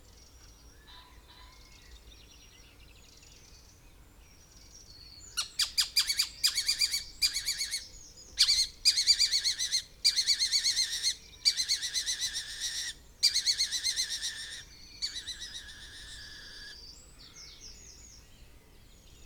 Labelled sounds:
Little Owl (Athene noctua)